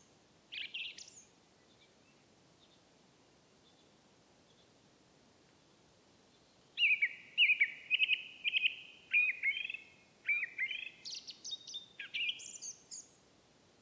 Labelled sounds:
Song Thrush (Turdus philomelos)
- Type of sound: song